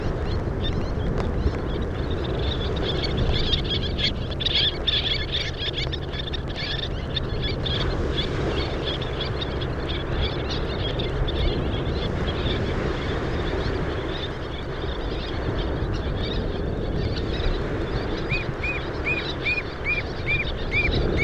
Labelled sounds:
Little Tern (Sternula albifrons)
- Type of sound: call
- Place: Ireland (near Kilcoole), Wicklow, County Wicklow, Ireland
- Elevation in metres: 30
- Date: 2021-05-05 17:00
- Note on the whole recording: With rain